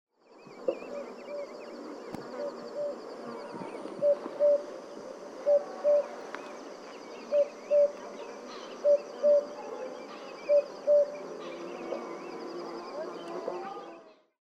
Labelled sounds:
African Cuckoo (Cuculus gularis)
- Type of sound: song
- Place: Kalwelwa area, Mwinilunga, North-Western province, Zambia
- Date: 2019-09-19 17:00